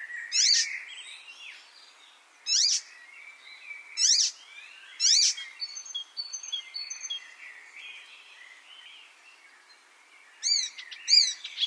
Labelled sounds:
Icterine Warbler (Hippolais icterina)
- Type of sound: song